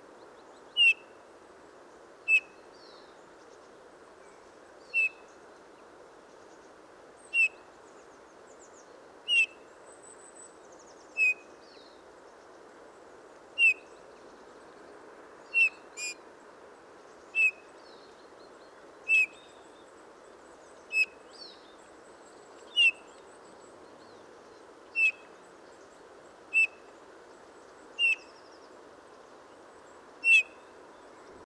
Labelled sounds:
Eurasian Bullfinch (Pyrrhula pyrrhula)
- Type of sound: call